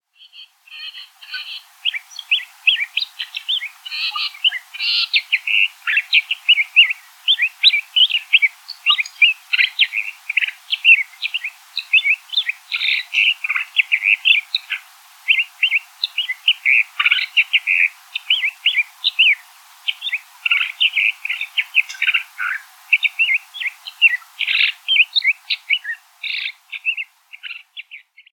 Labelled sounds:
Southern Fiscal (Lanius collaris)
- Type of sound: subsong
- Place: City of Matlosana (near Klerksdorp), Southern DC, North West, South Africa
- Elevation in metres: 1300
- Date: 2021-05-11 15:30
- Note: Bird mimicking along small river near Klerksdorp Dam